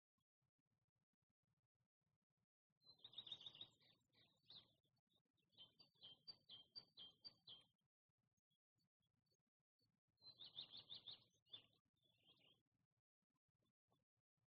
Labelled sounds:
Common Redstart (Phoenicurus phoenicurus)
- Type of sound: song